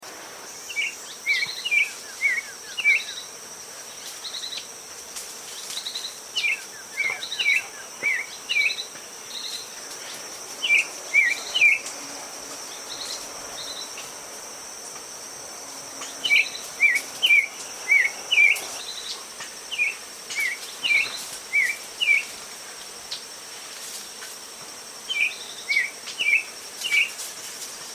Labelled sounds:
Red-crowned Ant Tanager (Habia rubica)
- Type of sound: call, song
- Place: Campo Mourao, Paraná., Brazil
- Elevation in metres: 600
- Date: 2013-10-10 10:30